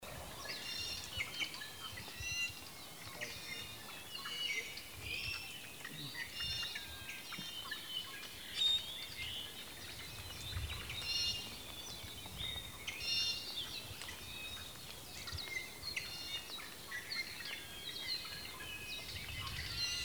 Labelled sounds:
Iiwi (Drepanis coccinea)
- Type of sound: call, song
- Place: Hakalau NWR, E slope Mauna Kea, Hawai'i (Big Island), HA, United States
- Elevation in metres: 1900
- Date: 2007-03-25 12:20
- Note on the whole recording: Chorus of birds between 4-10m up in lovely native forest